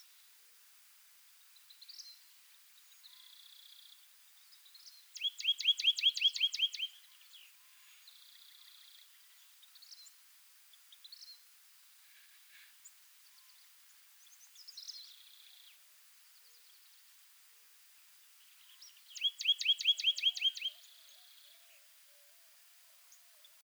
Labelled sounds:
Canyon Towhee (Melozone fusca)
- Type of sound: song